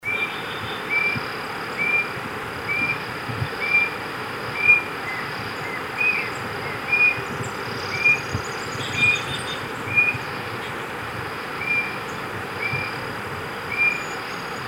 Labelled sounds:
Coppery-chested Jacamar (Galbula pastazae)
- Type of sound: song
- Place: Zamora-Chinchipe: La Chonta-El Chorro road, Ecuador
- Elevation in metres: 1150
- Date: 1997-01-02